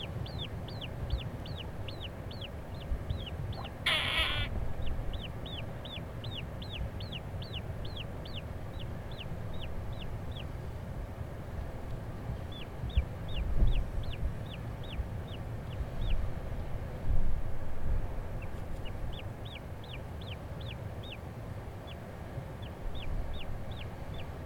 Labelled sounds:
European Storm Petrel (Hydrobates pelagicus)
- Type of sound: call